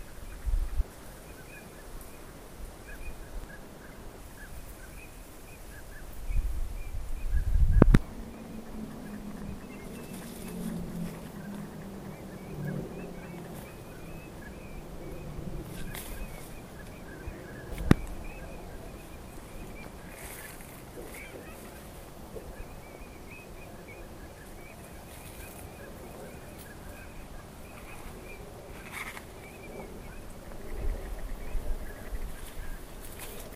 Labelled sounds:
Northern Pintail (Anas acuta)
- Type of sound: call